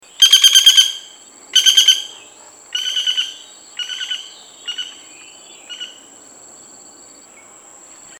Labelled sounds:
Common Flameback (Dinopium javanense)
- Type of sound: flight call
- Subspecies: javanense
- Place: Malaysia - Mangroves west of Port Dickson, Negeri Sembilan, Malaysia
- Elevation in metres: 10
- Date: 2016-04-05 08:08
- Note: Common Flameback is common in the mangroves in this area